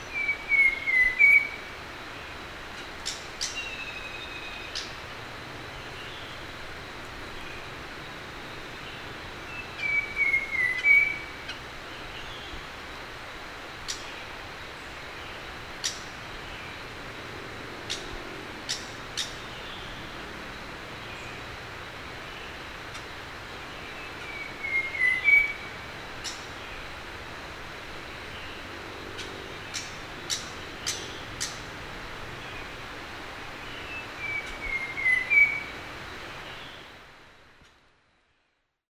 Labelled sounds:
Red-crowned Ant Tanager (Habia rubica)